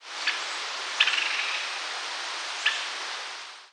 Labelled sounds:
White-backed Woodpecker (Dendrocopos leucotos)
- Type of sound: call
- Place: Bielsko-Biała, Bielsko-Biała, śląskie, Poland
- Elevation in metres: 500
- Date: 2019-07-20 17:05